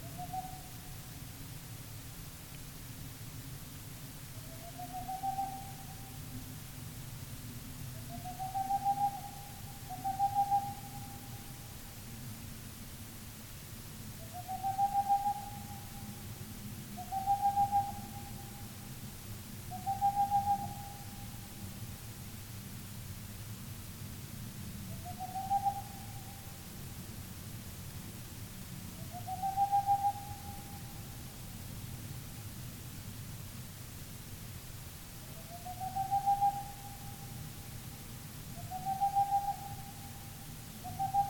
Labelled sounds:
Boreal Owl (Aegolius funereus)
- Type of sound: song